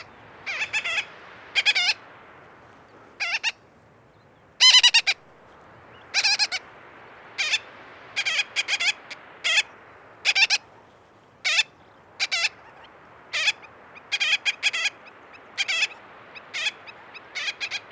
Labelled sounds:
Gull-billed Tern (Gelochelidon nilotica)
- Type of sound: flight call